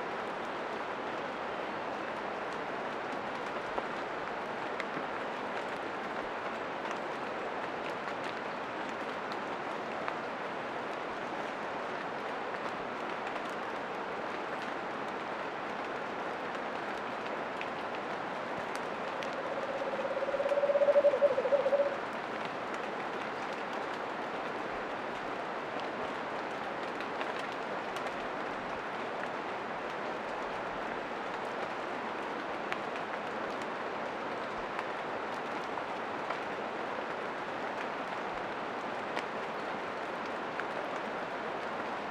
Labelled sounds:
Scaled Antpitta (Grallaria guatimalensis)
- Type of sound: song